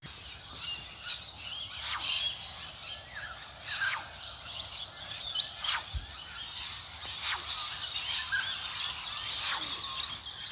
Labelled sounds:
Pheasant Coucal (Centropus phasianinus)
- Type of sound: call
- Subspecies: phasianinus
- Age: adult
- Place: Aspley, Brisbane City, Queensland, Australia
- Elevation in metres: 30
- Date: 2020-02-01 06:59
- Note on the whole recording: single bird seen making scolding call - at 1.5 to 4 kHz - (calls at 0:01, 0:03, 0:05, 0:07, 0:09, 0:11, etc. ... poised with feathers ruffled, head held out normally, and both wings drooped down beside body), then moving onto usual "hooh" notes calls (head bent sharply downwards, wings returned to normal folded position) scolding call is very similar to a call made by a Spangled Drongo a few days earlier (see XC522884) Lewins' Honeywater at (0:03, 0:43, 1:33), Grey Shrikethrush at (1:03, 1:21), Willy Wagtail (0:05), Laughing Kookaburra (1:14)